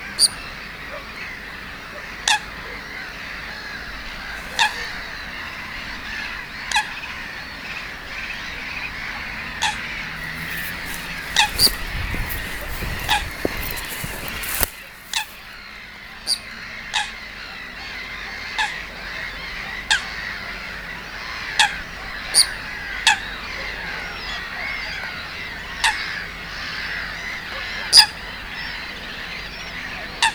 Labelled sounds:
Eurasian Coot (Fulica atra)